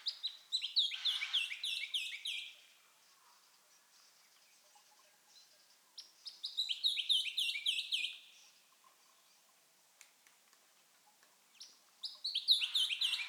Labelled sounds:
Western Rock Nuthatch (Sitta neumayer)